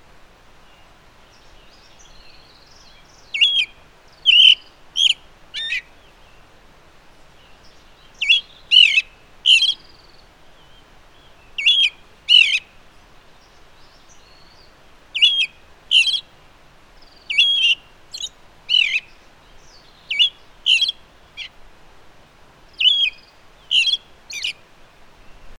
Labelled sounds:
Austral Thrush (Turdus falcklandii)
- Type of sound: song